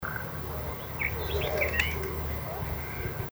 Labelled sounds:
White-crowned Wheatear (Oenanthe leucopyga)
- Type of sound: song
- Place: Al Giza Desert, Giza Governorate, Egypt
- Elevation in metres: 90
- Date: 2022-01-19 07:30